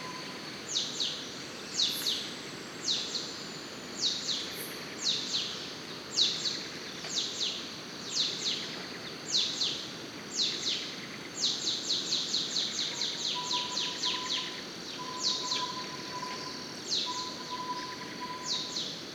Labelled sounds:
Mountain Bulbul (Ixos mcclellandii)
- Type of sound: call